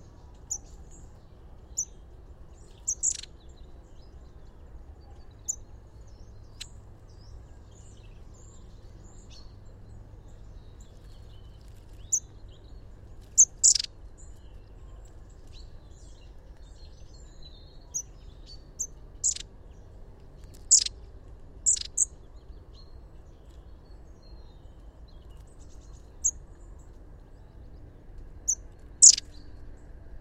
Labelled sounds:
Long-tailed Tit (Aegithalos caudatus)
- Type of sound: call